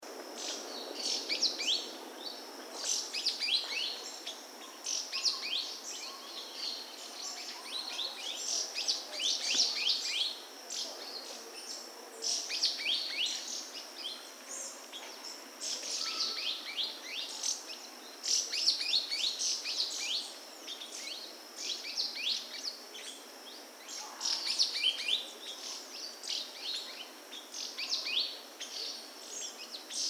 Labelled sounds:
Yellow-green Grosbeak (Caryothraustes canadensis)
- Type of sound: call, song
- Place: Reserva Ecológica dos Petroleiros, Tinguá, Nova Iguaçu, RJ, Brazil
- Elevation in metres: 100
- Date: 2018-05-01 12:00